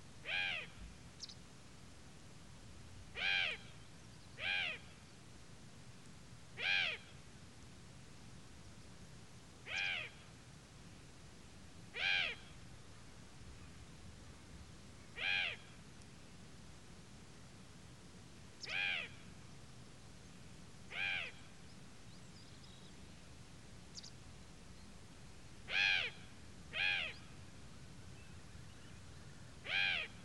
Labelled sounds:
Northern Raven (Corvus corax)
- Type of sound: call